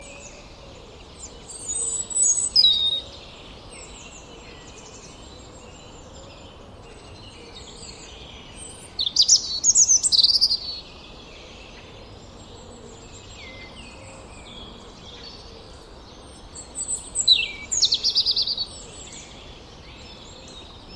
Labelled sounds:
European Robin (Erithacus rubecula)
- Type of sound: song
- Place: Ligugé, Vienne, Nouvelle-Aquitaine, France
- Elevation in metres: 110
- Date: 2018-03-10 08:00
- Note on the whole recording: In a park surrounded by woods